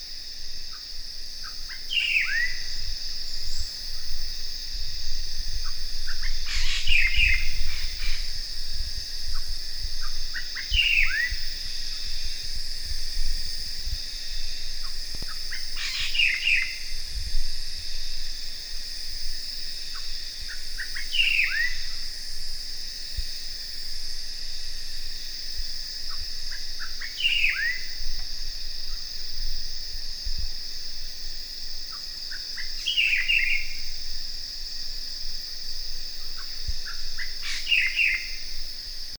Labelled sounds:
Northern Golden Bulbul (Hypsipetes longirostris)
- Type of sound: call